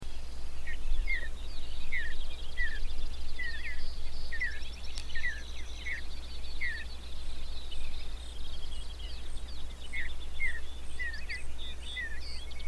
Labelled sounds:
Mountain Bluebird (Sialia currucoides)
- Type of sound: song
- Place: Plateau N of Paradox Valley, Montrose County, Colorado, United States
- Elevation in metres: 1900
- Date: 2014-05-23 05:17
- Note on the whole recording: Dawn songs, given by birds flying above vast stand of sagebrush